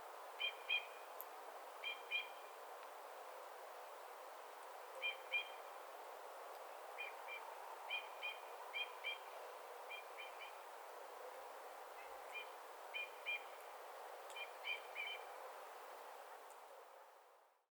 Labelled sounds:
Two-barred Crossbill (Loxia leucoptera)
- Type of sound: call